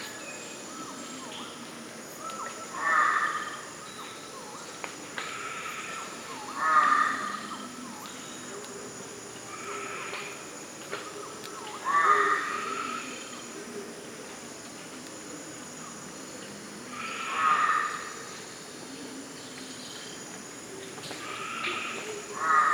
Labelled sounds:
Torresian Crow (Corvus orru)
- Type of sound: call
- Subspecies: orru
- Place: near Marandan Weser, Batanta, Indonesia
- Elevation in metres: 30
- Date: 2019-08-23 09:00